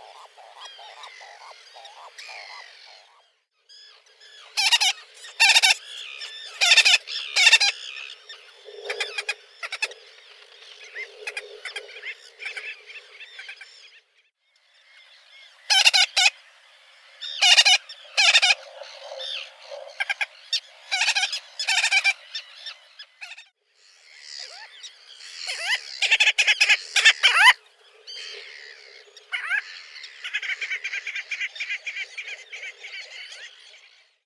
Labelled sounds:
Gull-billed Tern (Gelochelidon nilotica)